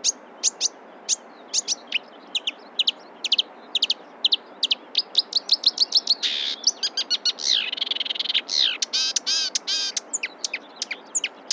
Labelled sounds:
Marsh Warbler (Acrocephalus palustris)
- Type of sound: song